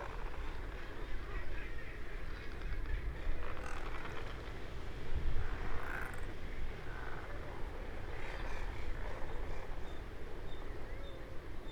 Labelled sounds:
Razorbill (Alca torda)
- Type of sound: call